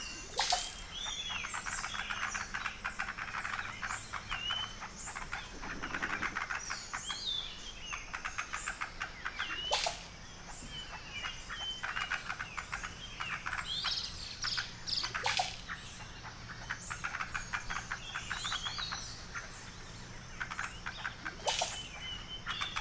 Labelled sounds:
Chestnut-headed Oropendola (Psarocolius wagleri)